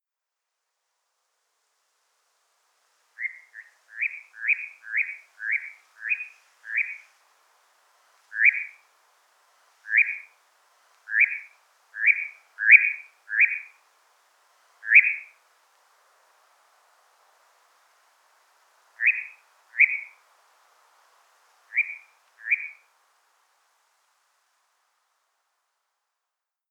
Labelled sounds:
European Nightjar (Caprimulgus europaeus)
- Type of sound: call
- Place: Rozendaal, Rozendaal, Gelderland, Netherlands
- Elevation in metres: 70
- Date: 2019-06-18 22:50